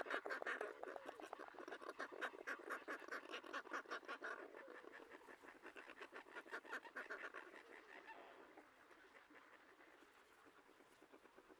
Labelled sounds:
Antarctic Petrel (Thalassoica antarctica)